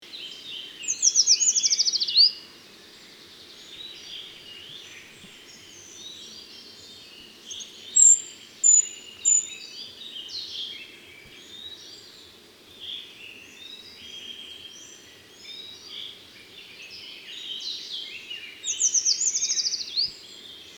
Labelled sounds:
Eurasian Treecreeper (Certhia familiaris)
- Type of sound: call, song
- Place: Bialowieza, Poland
- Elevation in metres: 170
- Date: 2012-05-19 00:00